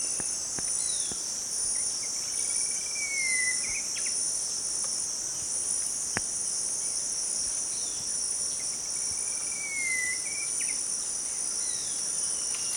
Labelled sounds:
Tschudi's Woodcreeper (Xiphorhynchus chunchotambo)
- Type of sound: song
- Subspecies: napensis
- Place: Shiripuno Lodge & Shiripuno Research Center, Ecuador
- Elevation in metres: 230
- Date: 2014-02-02 08:00
- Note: It was found on a mixed feeding flock